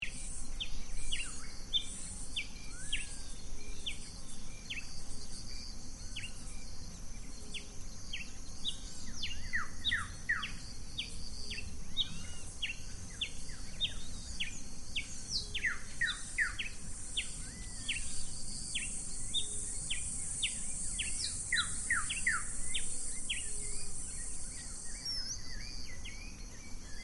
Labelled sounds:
Ruby-crowned Tanager (Tachyphonus coronatus)
- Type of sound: song
- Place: Reserva Ecológica de Guapi Açu (REGUA), RJ, Brazil
- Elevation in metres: 30
- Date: 2011-11-14 16:47
- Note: Natural song, recorded from the footpath near the wetland ponds